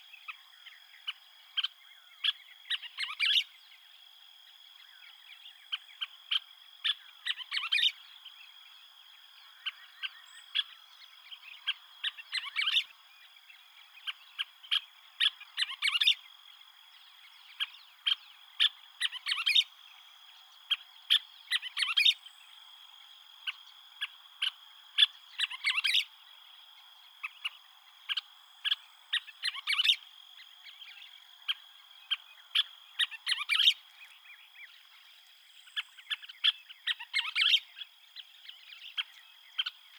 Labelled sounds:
Scissor-tailed Flycatcher (Tyrannus forficatus)
- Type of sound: dawn song